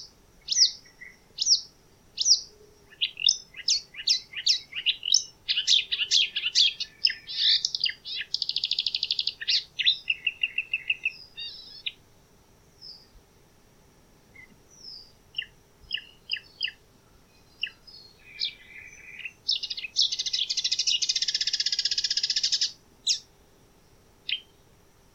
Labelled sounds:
Marsh Warbler (Acrocephalus palustris)
- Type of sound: song